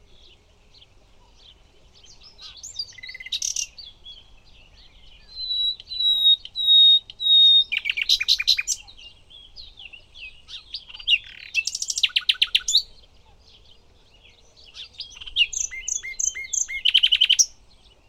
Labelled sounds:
Common Nightingale (Luscinia megarhynchos)
- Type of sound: song